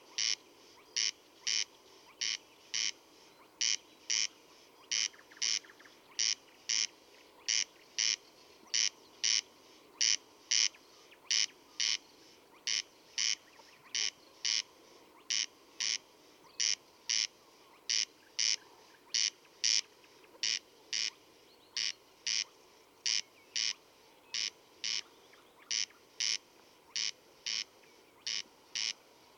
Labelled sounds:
Corn Crake (Crex crex)
- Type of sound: song